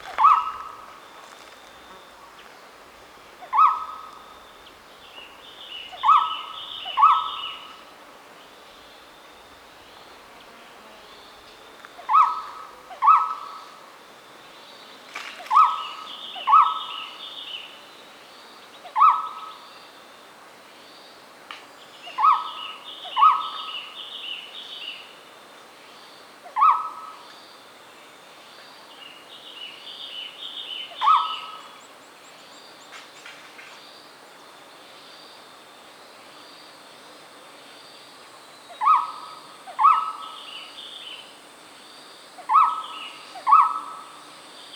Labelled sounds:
Golden-throated Barbet (Psilopogon franklinii)
- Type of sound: song